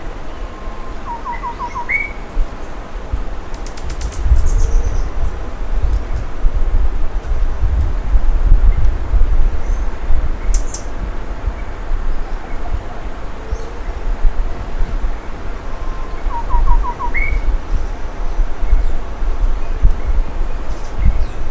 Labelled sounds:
Niceforo's Wren (Thryophilus nicefori)
- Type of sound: song